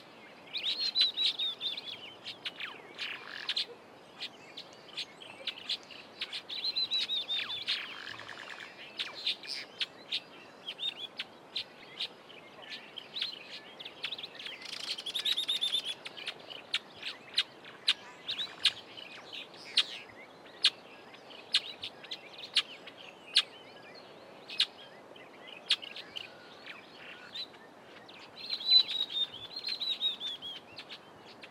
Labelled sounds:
Spectacled Weaver (Ploceus ocularis)
- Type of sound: song
- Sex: female, male
- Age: adult
- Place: Makana Local Municipality (near Grahamstown), Western District, Eastern Cape, South Africa
- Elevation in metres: 600
- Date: 2020-05-09 08:00
- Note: A pair of Spectacled Weavers were calling from a bush on the roadside early in the morning in late Autumn. This recording includes their descending call, their swizzling and well as the chipping notes throughout